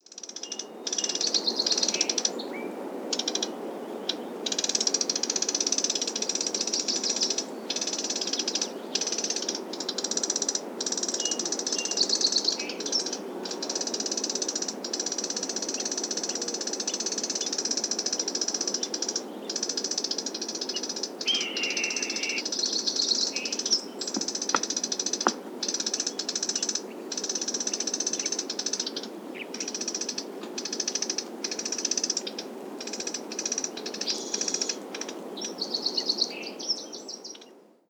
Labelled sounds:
Wrentit (Chamaea fasciata)
- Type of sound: call
- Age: adult
- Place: Coon Creek Trail, Montana de Oro State Park, California, United States
- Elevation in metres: 50
- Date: 2022-05-22 9:05
- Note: Red-tailed Hawk at 0:21.2 . (Sennheiser ME62 omni mic, 24 inch Roché parabola, Marantz PMD 661)